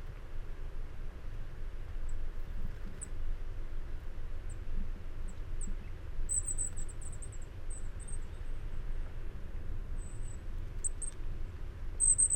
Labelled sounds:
Golden-crowned Kinglet (Regulus satrapa)
- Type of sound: call